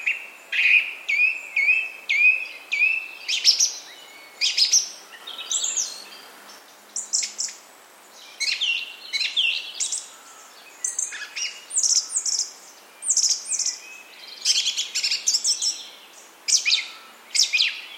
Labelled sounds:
Song Thrush (Turdus philomelos)
- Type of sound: song